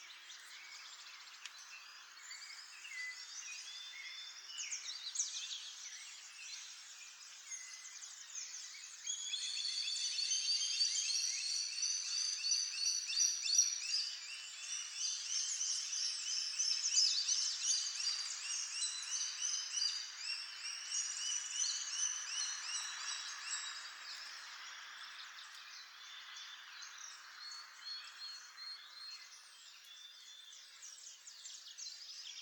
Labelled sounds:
Common Black Hawk (Buteogallus anthracinus)
- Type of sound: song